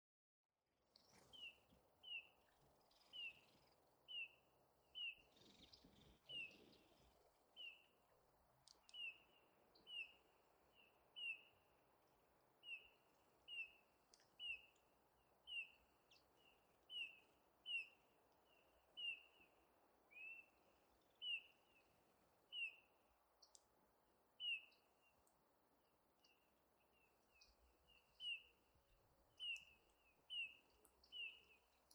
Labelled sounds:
Eurasian Bullfinch (Pyrrhula pyrrhula)
- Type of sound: call
- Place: Ringsaker, Hedmark, Norway
- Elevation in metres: 500
- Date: 2018-11-18 15:54